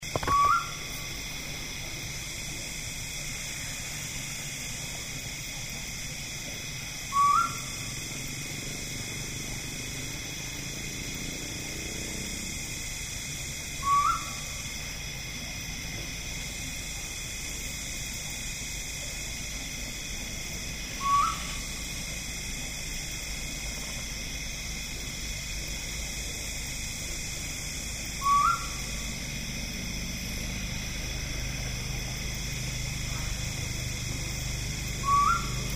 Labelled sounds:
Sulawesi Scops Owl (Otus manadensis)
- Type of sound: song
- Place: Sulawesi, near Wuasa, Indonesia
- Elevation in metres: 1200
- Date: 2011-08-10 20:15